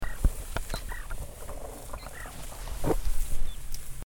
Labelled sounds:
Dot-winged Crake (Laterallus spiloptera)
- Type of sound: song
- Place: Rio Luján (Reserva Otamendi), Campana, Prov. Buenos Aires, Argentina
- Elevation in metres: 18
- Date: 2010-10-10 13:33